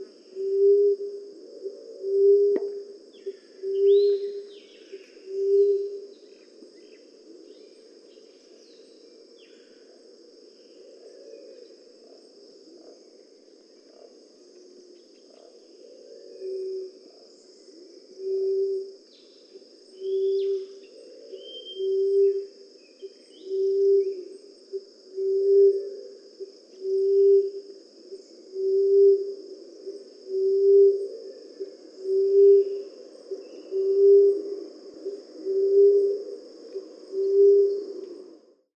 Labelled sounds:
Common Emerald Dove (Chalcophaps indica)
- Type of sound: song